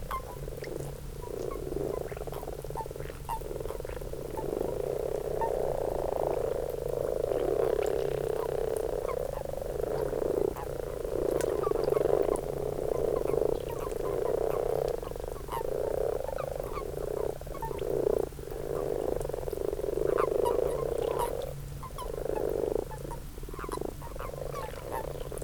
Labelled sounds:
Common Frog (Rana temporaria)
- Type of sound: advertisement call